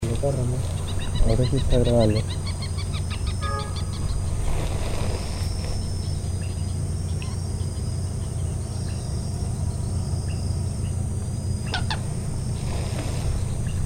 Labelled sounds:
Wattled Jacana (Jacana jacana)
- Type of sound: song
- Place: San Jose de Guaviare - Departamento del Guaviare, Colombia
- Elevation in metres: 50
- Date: 2012-06-26 06:33